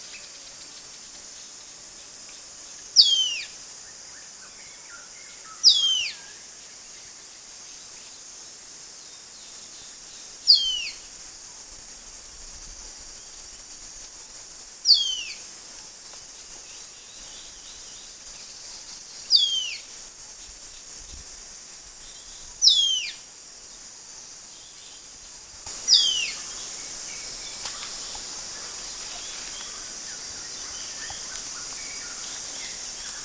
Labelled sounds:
Dusky Broadbill (Corydon sumatranus)
- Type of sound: call, song
- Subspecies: laoensis
- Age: adult
- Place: Tmat Boey, Preah Vihear Province, Cambodia
- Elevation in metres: 70
- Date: 2016-03-25 09:00